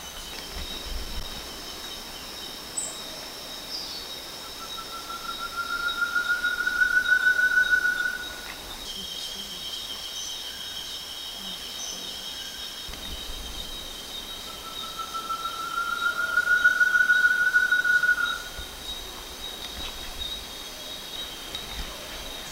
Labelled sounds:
Black-headed Antthrush (Formicarius nigricapillus)
- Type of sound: song